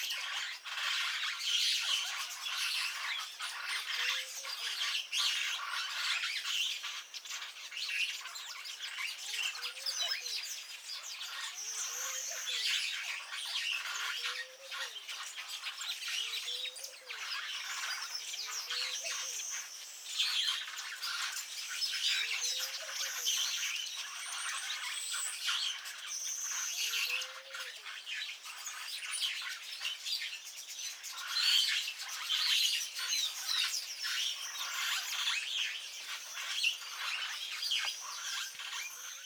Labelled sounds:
Long-tailed Glossy Starling (Lamprotornis caudatus)
- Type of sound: song